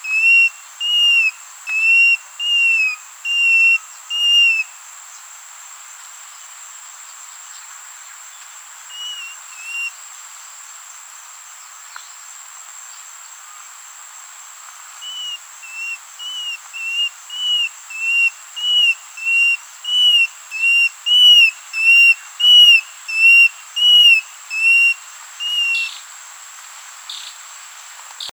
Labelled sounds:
White-bellied Seedeater (Sporophila leucoptera)